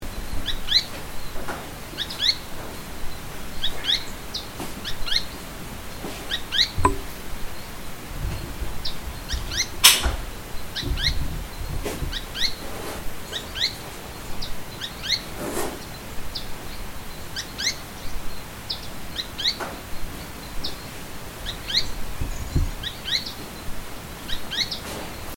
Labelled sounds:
Azara's Spinetail (Synallaxis azarae)
- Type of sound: song
- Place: Reserva Guaquira, Vereda Pueblo Nuevo, Ubaque, Cundinamarca, Colombia
- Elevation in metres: 2800
- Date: 2017-03-19 06:00
- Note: Probably a a familiar group, in this case only one individual was vocalizing. It was heard and seen near the house of reserva Guaquira which is close to forest edge of elfin forest " high andean forest". Recording distance was 10 meters